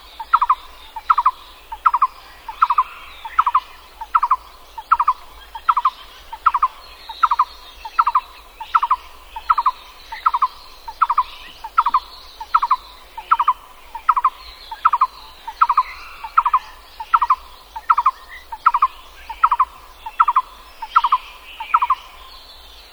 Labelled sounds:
Blue-throated Barbet (Psilopogon asiaticus)
- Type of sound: song